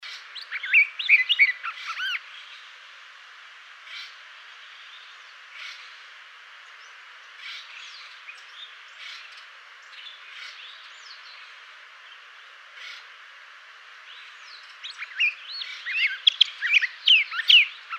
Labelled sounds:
Curve-billed Thrasher (Toxostoma curvirostre)
- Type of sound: song
- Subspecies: celsum
- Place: Portal, Arizona, United States
- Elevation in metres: 1400
- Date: 2014-08-05 05:11
- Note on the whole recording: about half of its wake-up call this morning